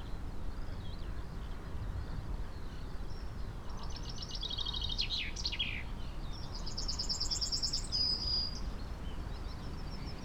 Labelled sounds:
Common Chaffinch (Fringilla coelebs)
- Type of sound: song